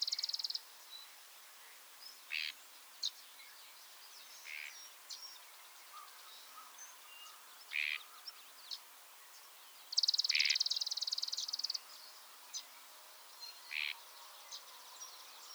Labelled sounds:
Sedge Wren (Cistothorus stellaris)